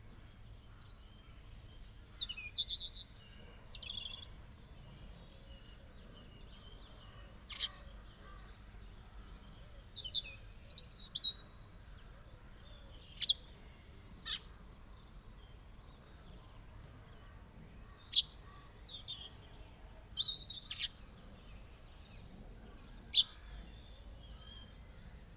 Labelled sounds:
Eurasian Tree Sparrow (Passer montanus)
- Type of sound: call